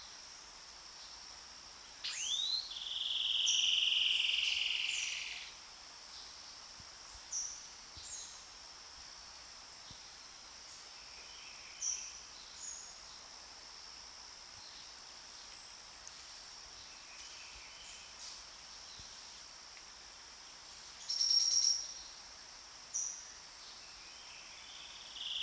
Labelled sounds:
Black-capped Foliage-gleaner (Philydor atricapillus)
- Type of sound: song
- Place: Doutor Pedrinho, Doutor Pedrinho, Santa Catarina, Brazil
- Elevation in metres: 500
- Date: 2016-01-21 06:28